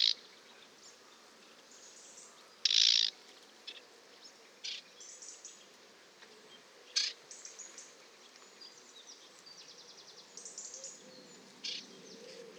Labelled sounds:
Marsh Warbler (Acrocephalus palustris)